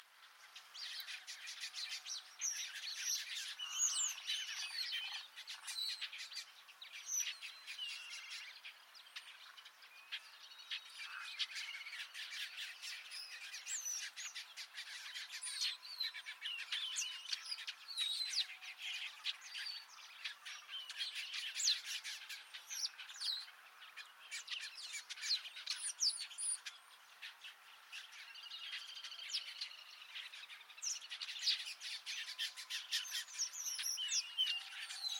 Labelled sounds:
Red-billed Quelea (Quelea quelea)
- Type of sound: call
- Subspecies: quelea
- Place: Technopôle, Dakar, Senegal
- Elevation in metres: 0
- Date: 2016-06-26 09:30
- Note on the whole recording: Several dozen birds at presumed breeding site (same group of bushes as XC110348). Same flock as XC324311